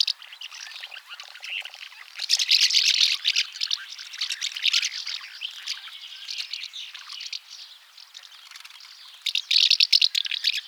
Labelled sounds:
Common House Martin (Delichon urbicum)
- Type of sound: alarm call, call, calls from the nest, flight call, song
- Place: Zommange, Moselle, Grand Est, France
- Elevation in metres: 220
- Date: 2017-06-04 18:00